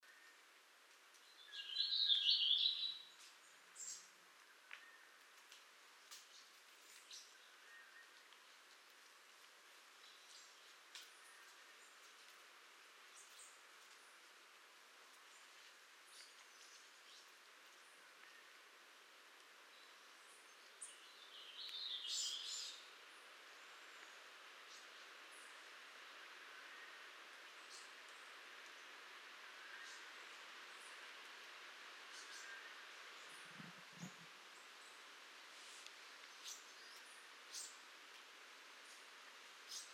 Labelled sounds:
Brown-capped Vireo (Vireo leucophrys)
- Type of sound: song
- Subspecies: strenuus
- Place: Canada Honda, near El Triunfo, Chiapas, Mexico
- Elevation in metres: 1300
- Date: 2015-03-27 09:21
- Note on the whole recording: intermittent songs, not sure about calls